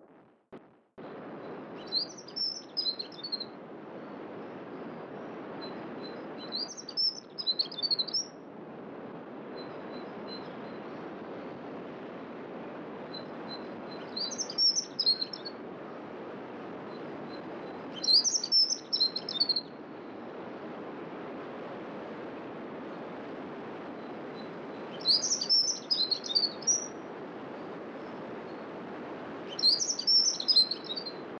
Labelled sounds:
Dunnock (Prunella modularis)